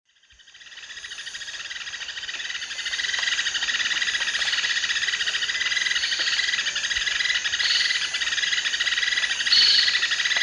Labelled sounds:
Plain-brown Woodcreeper (Dendrocincla fuliginosa)
- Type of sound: song
- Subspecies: neglecta
- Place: Sucumbíos: 'La Selva Jungle Lodge', n bank Río Napo, Ecuador
- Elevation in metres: 220